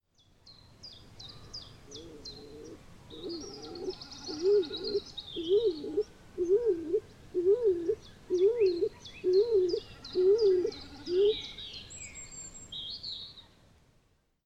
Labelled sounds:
Stock Dove (Columba oenas)
- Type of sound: song
- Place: Älgnäs, Skellefteå Municipality, Västerbottens län, Sweden
- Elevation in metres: 20
- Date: 2020-05-14 06:00